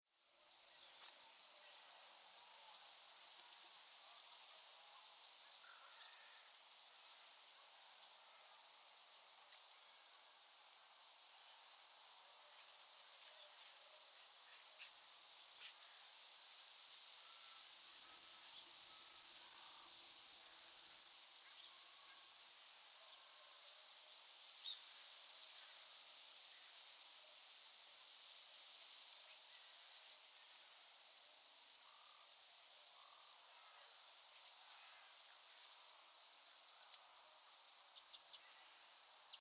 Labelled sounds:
European Robin (Erithacus rubecula)
- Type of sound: call, tsi call
- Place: Sisalde, Ames, A Coruña, Galicia, Spain
- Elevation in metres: 30
- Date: 2022-09-24 12:00